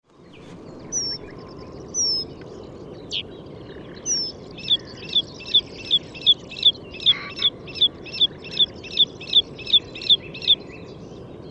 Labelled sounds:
Bluethroat (Luscinia svecica)
- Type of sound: song
- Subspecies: cyanecula
- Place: Kirschgartshausen, Mannheim, Germany
- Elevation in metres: 97
- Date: 2011-04-17 6:30
- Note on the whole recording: same bird as XC76063